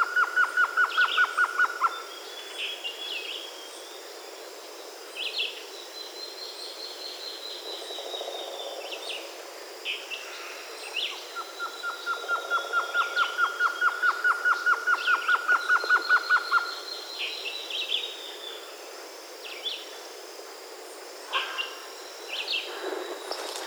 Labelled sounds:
Blue-crowned Trogon (Trogon curucui)
- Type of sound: song